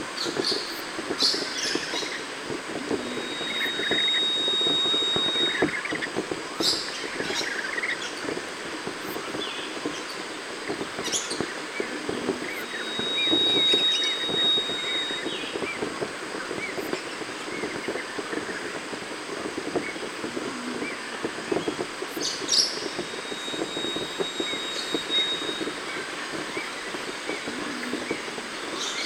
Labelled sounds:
Glossy-mantled Manucode (Manucodia ater)
- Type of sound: song